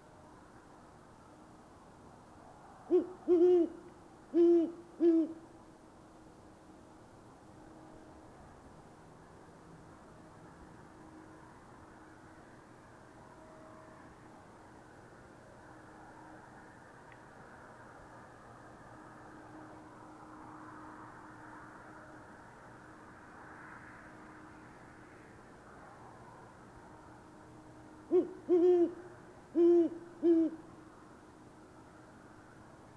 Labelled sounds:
Great Horned Owl (Bubo virginianus)
- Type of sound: song